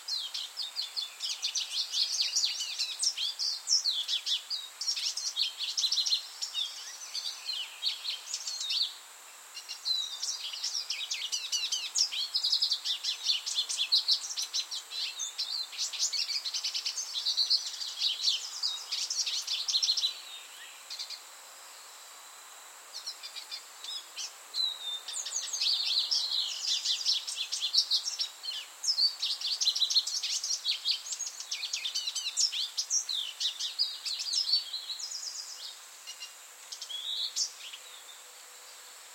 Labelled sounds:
Lesser Goldfinch (Spinus psaltria)
- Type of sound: song